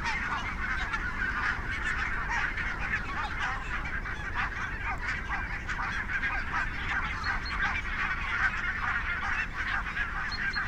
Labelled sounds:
Barnacle Goose (Branta leucopsis)